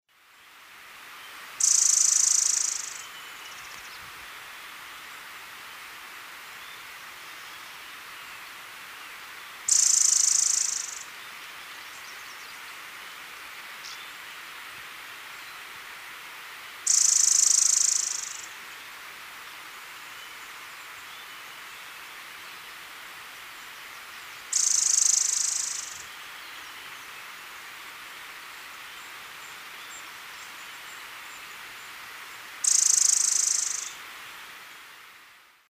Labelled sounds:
White-sided Flowerpiercer (Diglossa albilatera)
- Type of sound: song
- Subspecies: albilatera
- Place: Pichincha: 1-4 km SSW of Tandayapa, Ecuador
- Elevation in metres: 1900